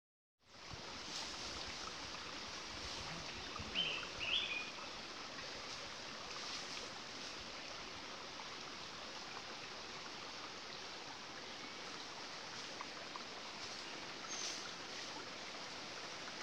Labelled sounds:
Araripe Manakin (Antilophia bokermanni)
- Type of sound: song
- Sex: male
- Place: Fazenda Três Marias, Crato, Ceará, Brazil
- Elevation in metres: 750
- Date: 2018-11-22 11:00